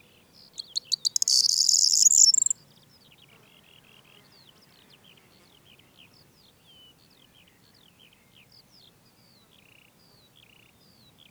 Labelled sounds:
Corn Bunting (Emberiza calandra)